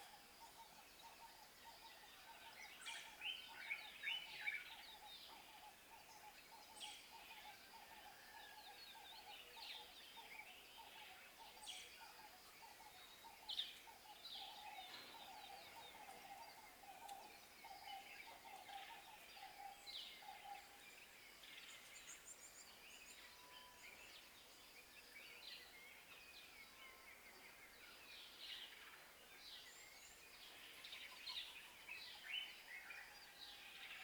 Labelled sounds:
Vinaceous Dove (Streptopelia vinacea)
- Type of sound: song